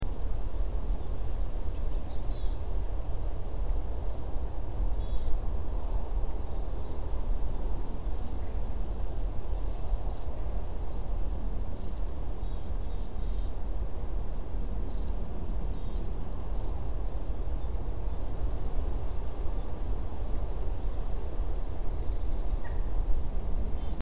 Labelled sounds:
Willow Tit (Poecile montanus)
- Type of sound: call
- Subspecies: kleinschmidti
- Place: Bagmere Nature Reserve, Cheshire, United Kingdom
- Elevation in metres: 80
- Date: 2018-02-22 13:30